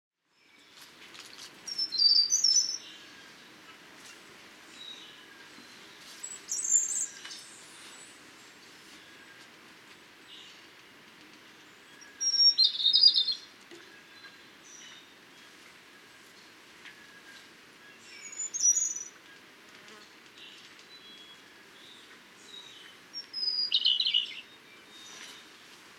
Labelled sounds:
Black-billed Nightingale-Thrush (Catharus gracilirostris)
- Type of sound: song
- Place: Sendero los Quetzales (Cerro Punta side), Panama
- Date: 2015-03-02 10:00